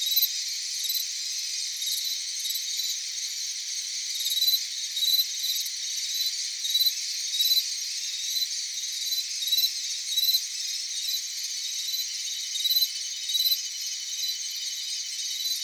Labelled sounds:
Amur Falcon (Falco amurensis)
- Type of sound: call